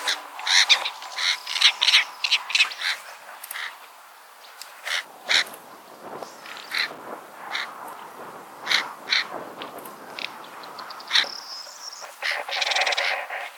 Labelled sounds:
Great Spotted Cuckoo (Clamator glandarius)
- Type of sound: call
- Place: Meynes, Gard, Occitanie, France
- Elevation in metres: 70
- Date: 2017-04-12 20:00